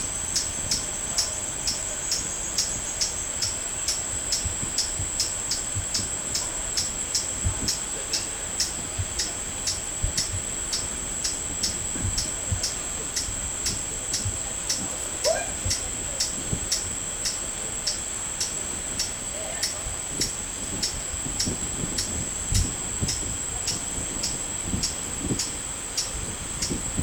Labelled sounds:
Crimson Topaz (Topaza pella)
- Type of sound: call, song
- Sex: male
- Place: Presidente Figueiredo, Amazonas, Brazil
- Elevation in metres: 100
- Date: 2018-04-07 16:30